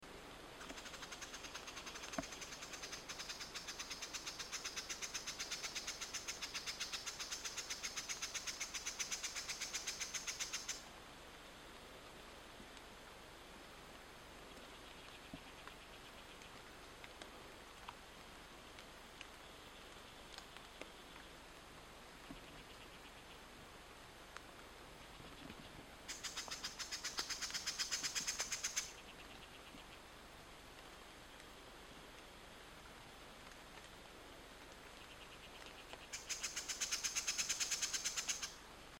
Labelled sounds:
Rufous Scrubbird (Atrichornis rufescens)
- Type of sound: call
- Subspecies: rufescens
- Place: O'Reilly, Scenic Rim Regional, Queensland, Australia
- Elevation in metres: 1000
- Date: 2016-12-23 12:00
- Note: Harsh calls from single bird. Rain and frogs can also be heard